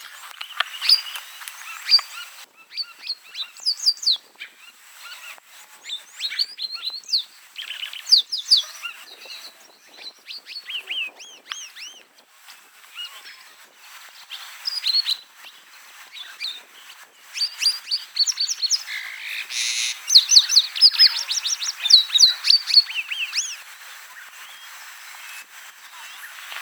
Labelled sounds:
African Pied Wagtail (Motacilla aguimp)
- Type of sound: call
- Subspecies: vidua
- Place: Nwoya, Northern Region, Uganda
- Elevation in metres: 650
- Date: 2018-07-30 07:30
- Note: Single individual pecking and feeding on ground near ferry crossing on north side of the river. Initially about 8 meters away, moving closer to about 3 meters away before flying away